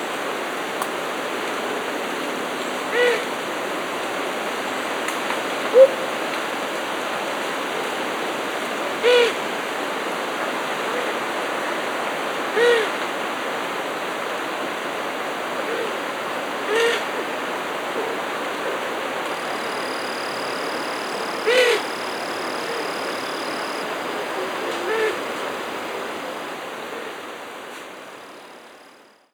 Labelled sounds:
Bay Coucal (Centropus celebensis)
- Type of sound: call